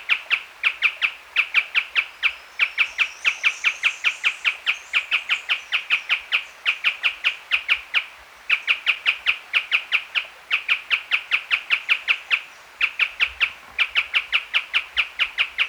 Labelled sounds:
White-crowned Tapaculo (Scytalopus atratus)
- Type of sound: song